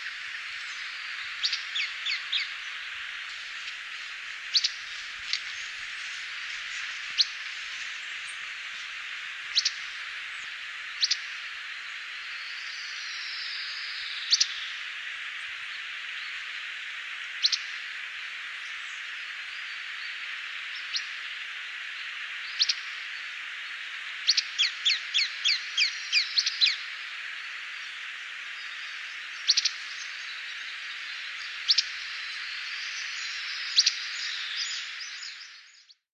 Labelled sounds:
White-throated Tyrannulet (Mecocerculus leucophrys)
- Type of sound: dawn song